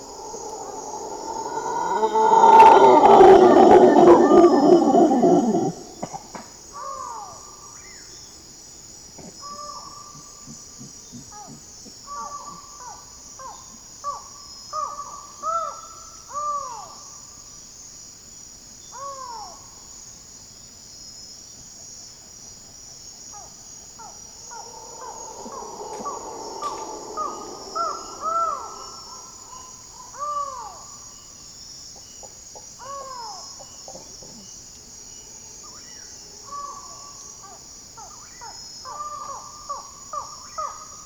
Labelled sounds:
Collared Forest Falcon (Micrastur semitorquatus)
- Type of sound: duet